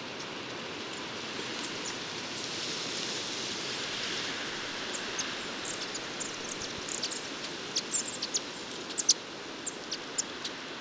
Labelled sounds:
Black-throated Bushtit (Aegithalos concinnus)
- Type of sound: call